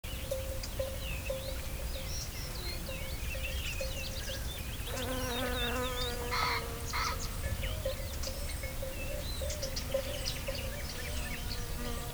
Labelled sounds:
Common Pheasant (Phasianus colchicus)
- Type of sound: song
- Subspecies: zerafschanicus
- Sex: male
- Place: Karaulbazar District, Bukhara Province, Uzbekistan
- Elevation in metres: 220
- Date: 2014-05-09 05:00